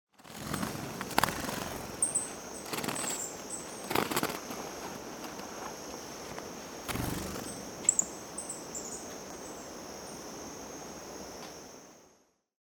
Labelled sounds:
Blue-faced Parrotfinch (Erythrura trichroa)
- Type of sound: call
- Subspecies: sigillifer
- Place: Bilbilokabip, Ok Tedi headwaters, Western Province, Papua New Guinea
- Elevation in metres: 1800
- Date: 2013-02-17 14:00
- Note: Release of mist-netted birds